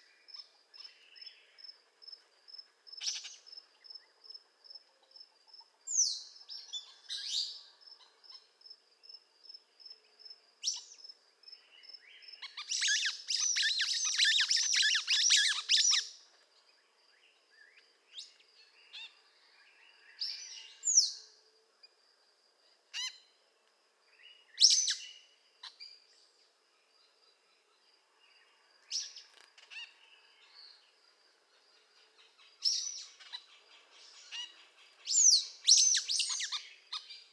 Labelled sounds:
Rose-throated Becard (Pachyramphus aglaiae)
- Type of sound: call